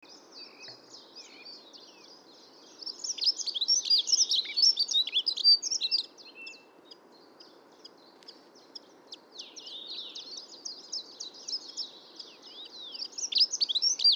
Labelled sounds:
Dunnock (Prunella modularis)
- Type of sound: song
- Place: Mtskheta-Mtianeti, Georgia
- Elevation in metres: 1900
- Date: 2009-05-30 09:00